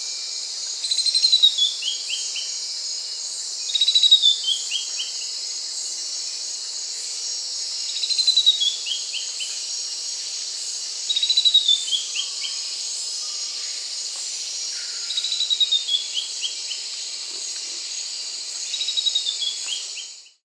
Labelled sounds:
Black-tailed Leaftosser (Sclerurus caudacutus)
- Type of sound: song
- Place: Reserva Natural Palmarí, Rio Javarí, AM, Brazil
- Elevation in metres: 80
- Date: 2020-09-23 08:30